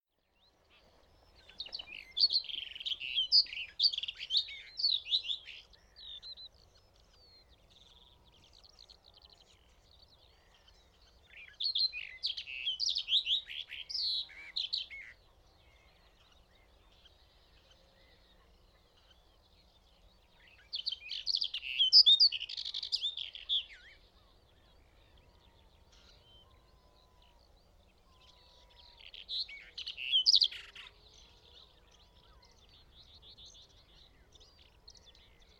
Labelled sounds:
Barred Warbler (Curruca nisoria)
- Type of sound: song
- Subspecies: nisoria
- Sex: male
- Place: Ottenby, Öland, Sweden
- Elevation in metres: 0
- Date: 2022-06-05 07:00